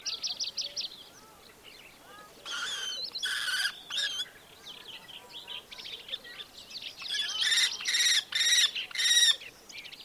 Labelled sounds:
Common Kestrel (Falco tinnunculus)
- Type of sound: call
- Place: Erdene, Töv, Mongolia
- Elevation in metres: 1600
- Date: 2017-06-02 18:00